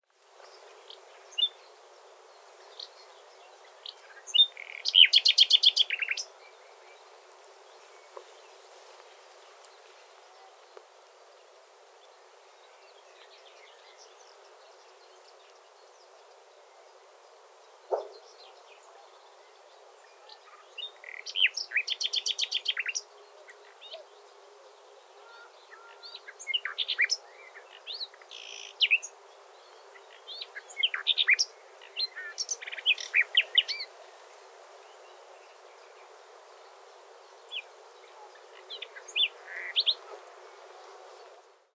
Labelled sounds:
Common Nightingale (Luscinia megarhynchos)
- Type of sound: song
- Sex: male
- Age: adult
- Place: Rochford District (near Great Wakering), Essex, England, United Kingdom
- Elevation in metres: 0
- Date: 2015-05-09 10:30